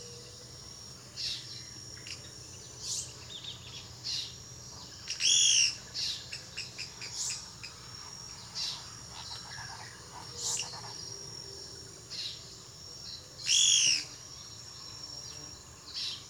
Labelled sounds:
Pale-eyed Pygmy Tyrant (Atalotriccus pilaris)
- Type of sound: song